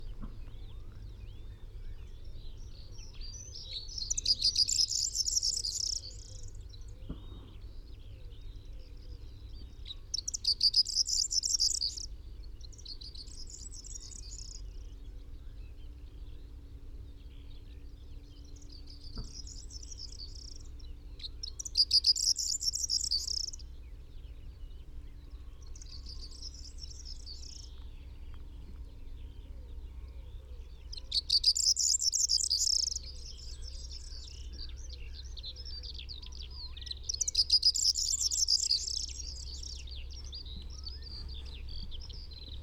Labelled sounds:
Corn Bunting (Emberiza calandra)
- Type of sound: song
- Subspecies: calandra
- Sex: male
- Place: Ryedale District (near Helperthorpe), North Yorkshire, England, United Kingdom
- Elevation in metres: 80
- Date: 2009-04-01